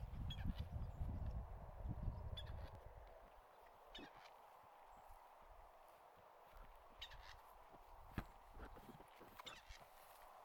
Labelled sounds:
Grey Partridge (Perdix perdix)
- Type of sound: call
- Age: juvenile
- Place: Ireland, Cork, County Cork
- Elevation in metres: 130
- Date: 2020-08-18 14:30
- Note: single captive reared but released bird by gun club reserve. There has been no wild population in Cork for 50 years. Bird appeared to pure stock